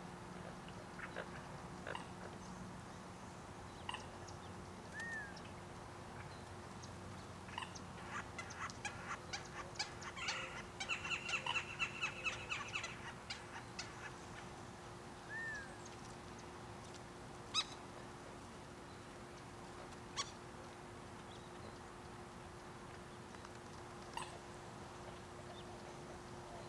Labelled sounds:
Gila Woodpecker (Melanerpes uropygialis)